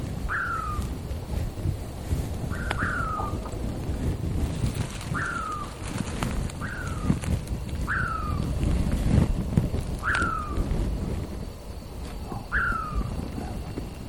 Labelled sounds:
Ocellated Poorwill (Nyctiphrynus ocellatus)
- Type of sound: song
- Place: Altamiro de Moura Pacheco State Park, Goianápolis, State of Goiás, Brazil
- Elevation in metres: 800
- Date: 2023-06-08 06:30